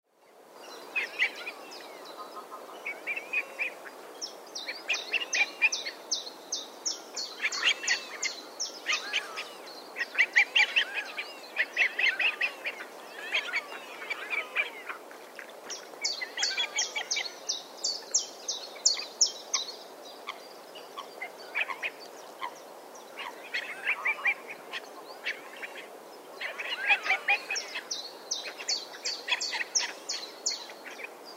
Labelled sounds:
Common Pochard (Aythya ferina)
- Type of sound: Courtship calls
- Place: p12, Meijendel, Wassenaar, ZH, Netherlands
- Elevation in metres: 4
- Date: 2012-03-31 07:50